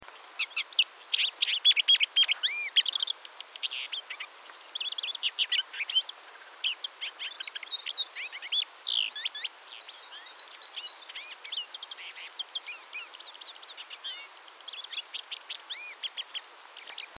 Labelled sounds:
Yellow-rumped Siskin (Spinus uropygialis)
- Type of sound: song
- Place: Embalse El Yeso, Chile
- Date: 2010-02-13 09:00